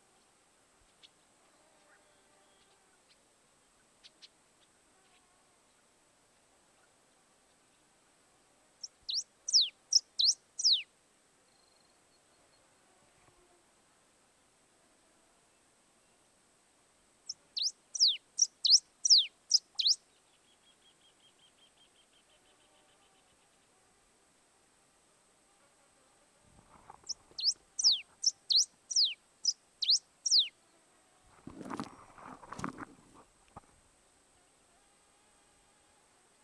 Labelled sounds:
Black-and-rufous Warbling Finch (Poospiza nigrorufa)
- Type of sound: song